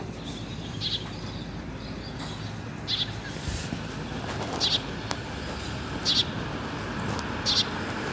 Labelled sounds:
Eurasian Tree Sparrow (Passer montanus)
- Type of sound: song
- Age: adult
- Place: Muirhead, City of Darwin, Northern Territory, Australia
- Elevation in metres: 20
- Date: 2022-08-15 07:16
- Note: single individual vocalising from rooftop; subspecies in Australia not determined, though malaccensis in Timor is geographically closest; NT birds of unknown origin thought perhaps to be brought to specific location with building materials